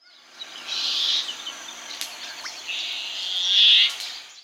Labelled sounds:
Shining Flycatcher (Myiagra alecto)
- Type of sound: call
- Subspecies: melvillensis
- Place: Kakadu National Park (near Kakadu), Northern Territory, Australia
- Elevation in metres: 10
- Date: 2013-11-06 07:30
- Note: Rasping call